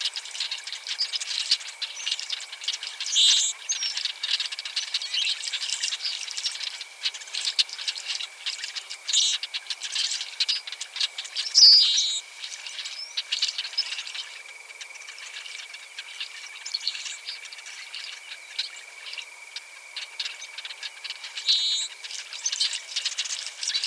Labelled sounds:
Brewer's Blackbird (Euphagus cyanocephalus)